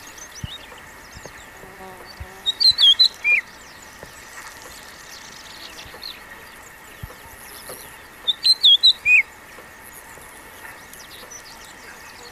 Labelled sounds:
Red-winged Lark (Mirafra hypermetra)
- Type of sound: song
- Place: Buffalo Springs NP, Kenya
- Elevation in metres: 800
- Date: 2010-05-01